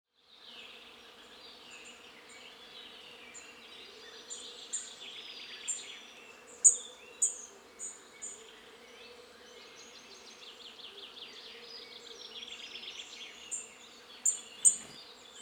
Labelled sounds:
Hawfinch (Coccothraustes coccothraustes)
- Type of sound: begging call
- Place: Kvasovo, Berehivs'kyi district, Zakarpattia Oblast, Ukraine
- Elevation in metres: 120
- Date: 2023-04-29 14:00
- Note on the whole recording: ls12 + stereo clippy em272